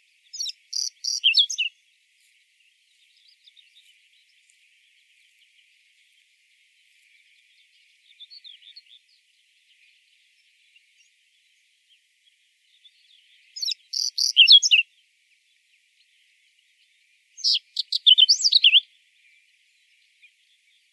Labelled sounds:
Whinchat (Saxicola rubetra)
- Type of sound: song